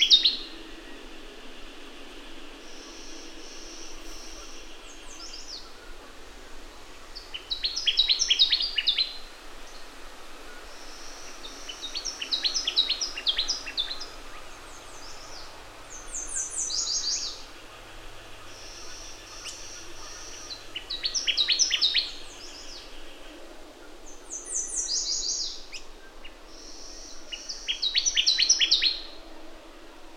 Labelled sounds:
Connecticut Warbler (Oporornis agilis)
- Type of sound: song